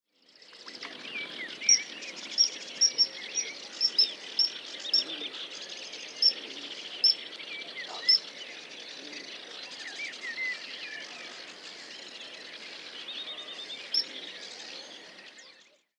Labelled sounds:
Common Kingfisher (Alcedo atthis)
- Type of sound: call
- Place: Sala Municipality, Västmanland County, Sweden
- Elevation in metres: 60
- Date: 2022-06-06 04:30